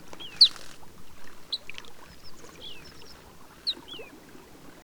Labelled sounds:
Ortolan Bunting (Emberiza hortulana)